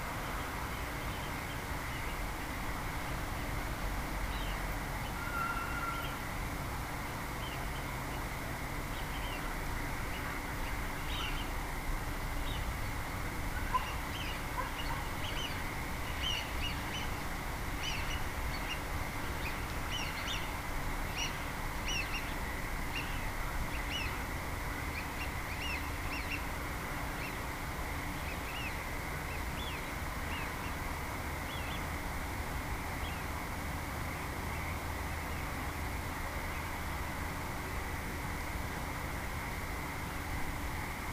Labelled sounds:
Eurasian Wigeon (Mareca penelope)
- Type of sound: call, flight call, nocturnal flight call
- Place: Rochefort, Charente-Maritime, Nouvelle-Aquitaine, France
- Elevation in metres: 10
- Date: 2024-03-14 20:40